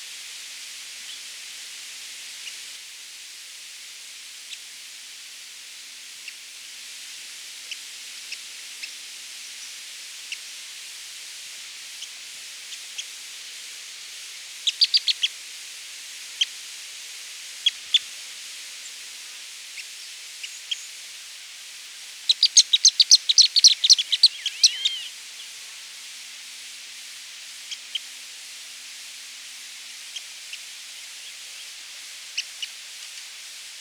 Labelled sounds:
River Tyrannulet (Serpophaga hypoleuca)